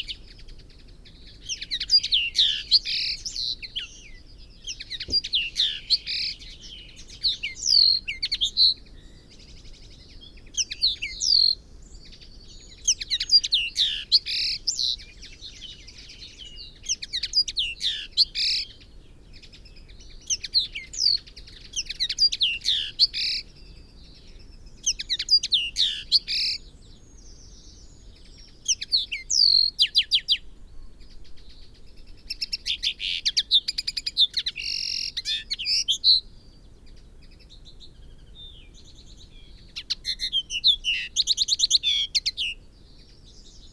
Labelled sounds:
Common Linnet (Linaria cannabina)